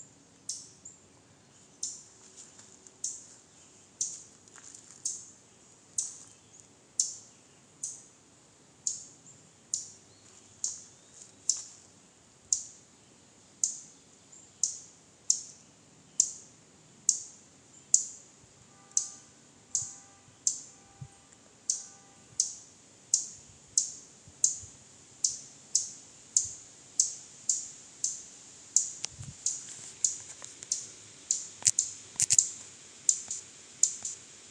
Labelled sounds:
Ovenbird (Seiurus aurocapilla)